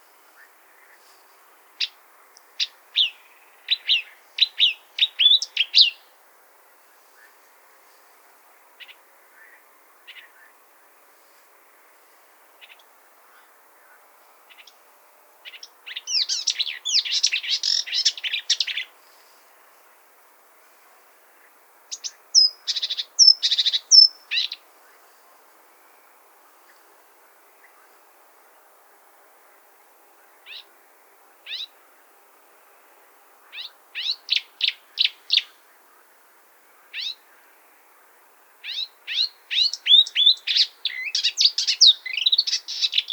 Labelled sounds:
Marsh Warbler (Acrocephalus palustris)